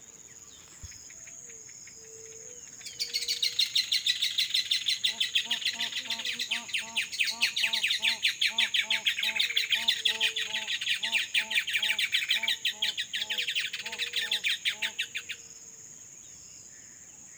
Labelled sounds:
Grey-crested Cacholote (Pseudoseisura unirufa)
- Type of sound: song
- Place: Barão de Melgaço, Mato Grosso, Brazil
- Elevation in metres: 130
- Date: 2023-12-11 06:00